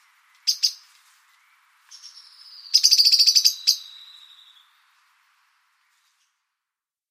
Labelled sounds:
Rufous-breasted Leaftosser (Sclerurus scansor)
- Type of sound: call
- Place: Waldenor (West REGUA), RJ, Brazil
- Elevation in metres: 300
- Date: 2015-10-19 10:00
- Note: same ind. as XC286538